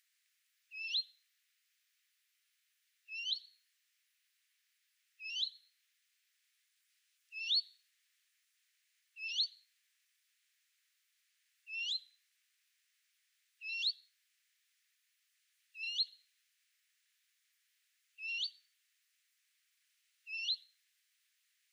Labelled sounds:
Willow Warbler (Phylloscopus trochilus)
- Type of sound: call
- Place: Oder-Spree (near Spreenhagen), Brandenburg, Germany
- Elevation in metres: 40
- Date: 2022-08-07 05:23